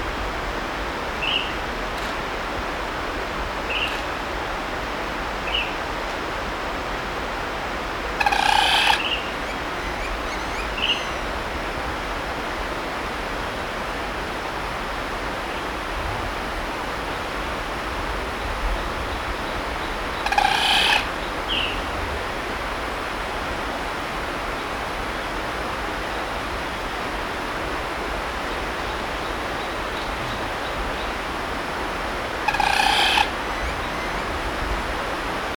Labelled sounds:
African Broadbill (Smithornis capensis)
- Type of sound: display